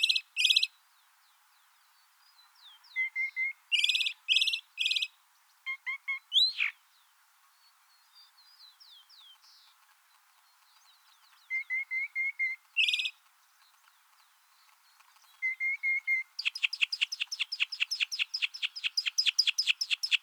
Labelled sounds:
Patagonian Mockingbird (Mimus patagonicus)
- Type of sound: song